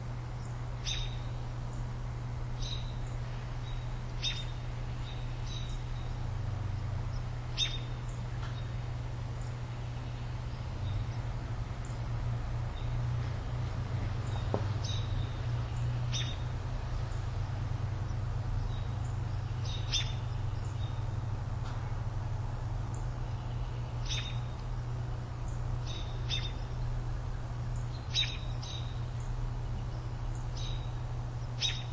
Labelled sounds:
American Robin (Turdus migratorius)
- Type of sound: call